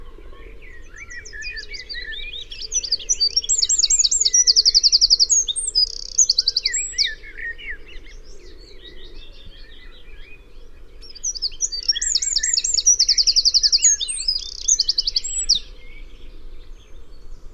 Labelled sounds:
Eurasian Wren (Troglodytes troglodytes)
- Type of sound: song
- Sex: male
- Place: Ryedale District (near Helperthorpe), North Yorkshire, England, United Kingdom
- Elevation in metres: 80
- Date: 2010-05-30 06:41